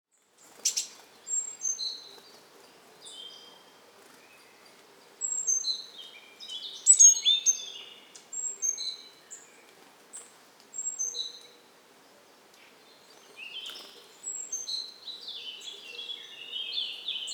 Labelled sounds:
Great Tit (Parus major)
- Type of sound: call
- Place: Chamestan Jungle, Chammaz Kola, Nur, Mazandaran Province, Iran
- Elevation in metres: 0
- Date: 2022-05-21 14:55